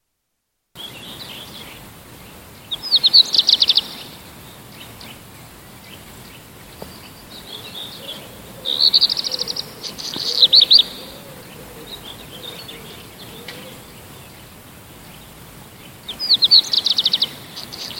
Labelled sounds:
Common Redstart (Phoenicurus phoenicurus)
- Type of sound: song
- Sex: male
- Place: Tidaholm, Tidaholm Municipality, Västra Götalands län, Sweden
- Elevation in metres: 150
- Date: 2020-05-31 07:00
- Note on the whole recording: Black redstart x common redstart. Same as this: XC564366